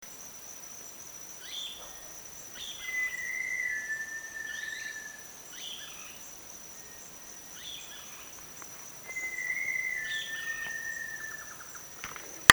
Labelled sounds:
Little Tinamou (Crypturellus soui)
- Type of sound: call, song
- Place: Brazil Conceição do Araguaia, Para, Brazil
- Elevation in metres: 180
- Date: 2013-03-28 18:00